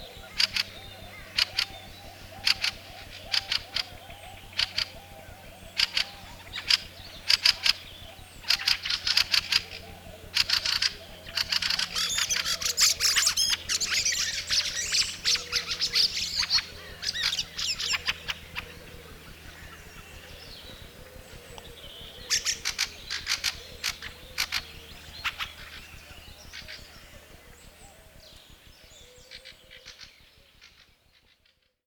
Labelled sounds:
Fieldfare (Turdus pilaris)